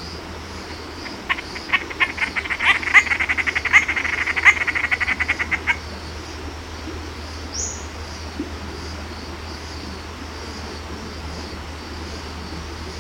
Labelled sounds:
Henna-capped Foliage-gleaner (Clibanornis rectirostris)